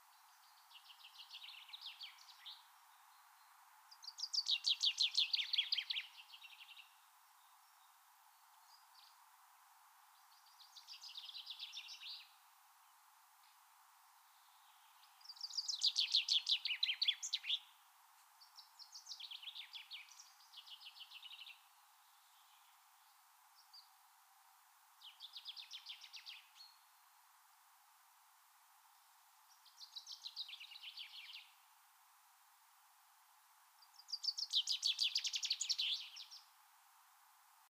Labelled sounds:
Common Chaffinch (Fringilla coelebs)
- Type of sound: song